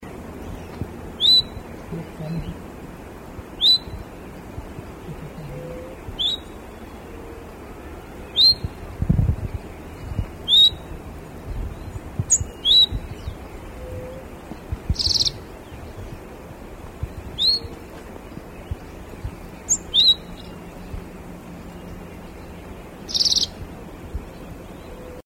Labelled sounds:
Thick-billed Euphonia (Euphonia laniirostris)
- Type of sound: song
- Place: Tibacuy, Vereda Siberia, Colombia
- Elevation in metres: 1200
- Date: 2007-02-12 07:00